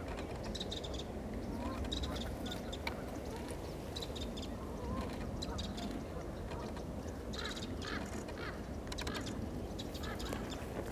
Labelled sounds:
Winter Wren (Troglodytes hiemalis)
- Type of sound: call